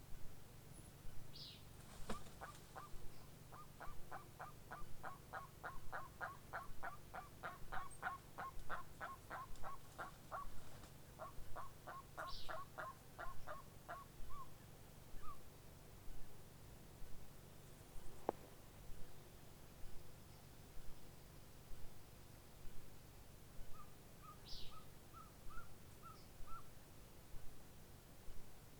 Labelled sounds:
Andean Guan (Penelope montagnii)
- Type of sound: call, song
- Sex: male
- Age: adult
- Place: Reserva Guaquira, Vereda Pueblo Nuevo, Ubaque, Cundinamarca, Colombia
- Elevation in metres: 2800
- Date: 2020-01-06 07:30
- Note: First cut of a sequence of great vocalizations by one male seen very well perched on a branch of a tree on forest edge of high andean forest, maybe the song has a sexual function? because male made some nice demostrations in front a possible female who was close